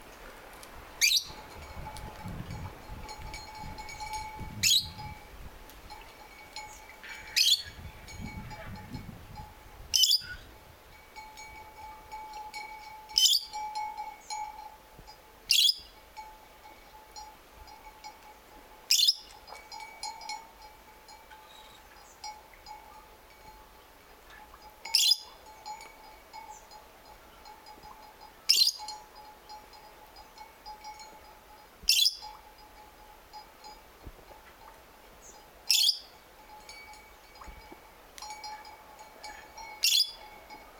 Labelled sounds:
Rosy-faced Lovebird (Agapornis roseicollis)
- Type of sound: call, cencerros de ovejas
- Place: Ronda (Los Prados), Málaga, Andalucía, Spain
- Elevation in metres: 750
- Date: 2021-07-25 11:30